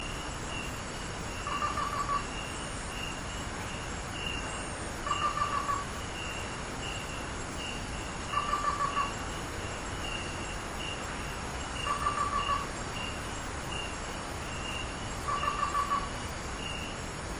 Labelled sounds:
Red-legged Crake (Rallina fasciata)
- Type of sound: call
- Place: Bukit Batok Nature Park, Singapore
- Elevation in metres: 10
- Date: 2009-05-15 21:30